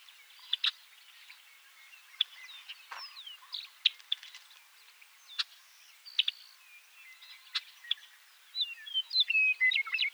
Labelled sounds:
Bobolink (Dolichonyx oryzivorus)
- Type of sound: song